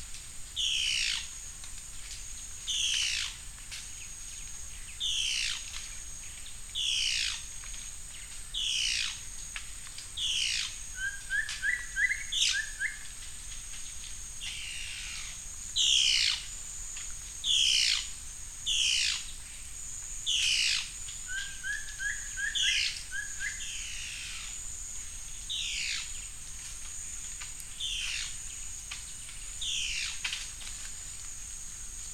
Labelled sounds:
Black-spotted Bare-eye (Phlegopsis nigromaculata)
- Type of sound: call